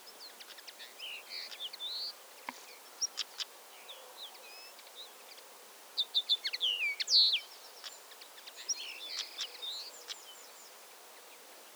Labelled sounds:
Common Linnet (Linaria cannabina)